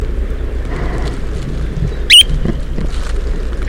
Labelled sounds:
American Golden Plover (Pluvialis dominica)
- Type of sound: call
- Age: juvenile
- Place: Isles of Scilly, England, United Kingdom
- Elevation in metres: 0
- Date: 2017-10-08 17:00